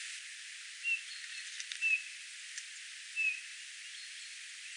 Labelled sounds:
Eurasian Bullfinch (Pyrrhula pyrrhula)
- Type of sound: call
- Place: Siebentischwald, Augsburg, Bavarian Swabia, Bavaria(negra I), Germany
- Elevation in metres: 500
- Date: 2016-01-18 15:00